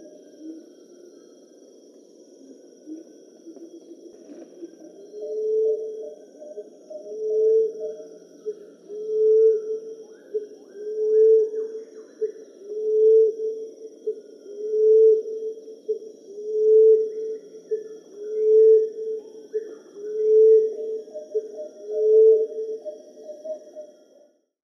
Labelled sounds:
Common Emerald Dove (Chalcophaps indica)
- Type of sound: song